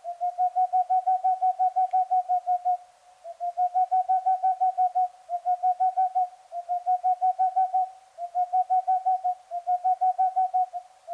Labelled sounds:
Boreal Owl (Aegolius funereus)
- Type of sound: song